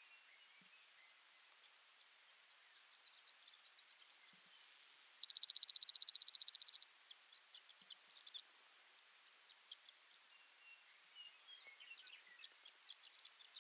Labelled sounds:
Brewer's Sparrow (Spizella breweri)
- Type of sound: song